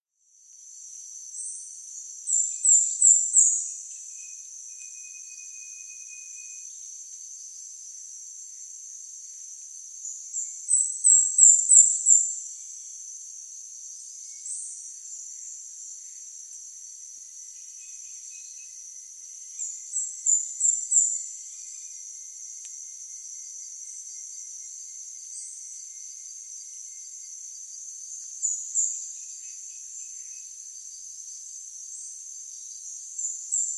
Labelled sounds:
Speckled Spinetail (Cranioleuca gutturata)
- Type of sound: call
- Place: Pantiacolla Lodge, Madre de Dios, Peru
- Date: 2009-07-28 09:00
- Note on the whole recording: ID certainty 100%. (Archiv. tape 545 side A track 140 seq. A)